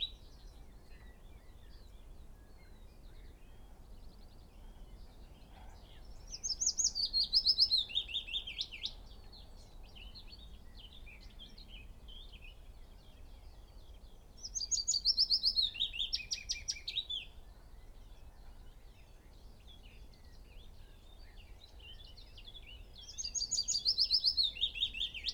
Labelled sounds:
Willow Warbler (Phylloscopus trochilus)
- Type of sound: song